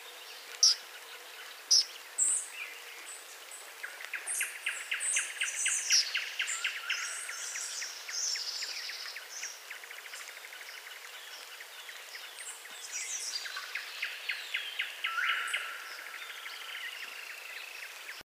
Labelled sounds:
White-headed Brushfinch (Atlapetes albiceps)
- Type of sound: call